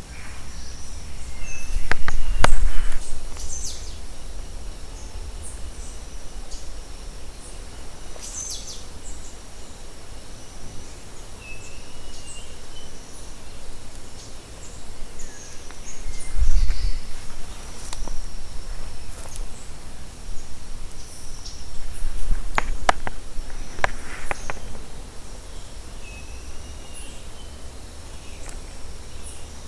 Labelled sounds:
Emerald Tanager (Tangara florida)
- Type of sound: call